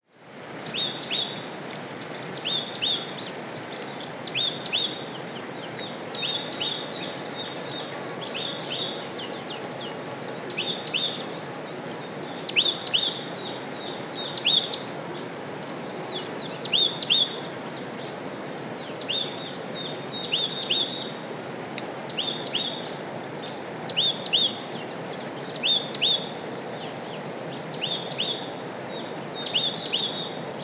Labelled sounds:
Green Shrike-babbler (Pteruthius xanthochlorus)
- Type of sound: call, song
- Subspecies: xanthochlorus
- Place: Polangpati, Rasuwa, Bagmati Province, Nepal
- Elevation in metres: 3100
- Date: 2023-03-06 09:00